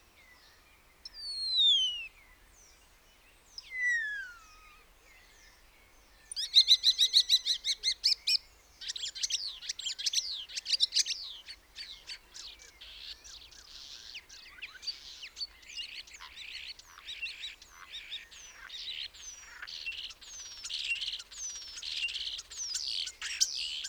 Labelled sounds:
Common Starling (Sturnus vulgaris)
- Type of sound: song